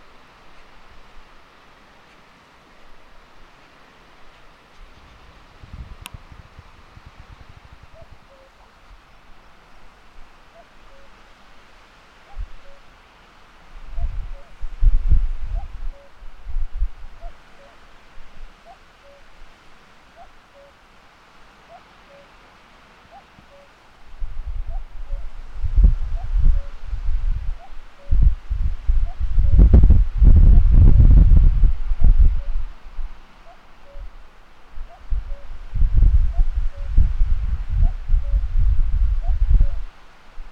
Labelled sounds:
Common Cuckoo (Cuculus canorus)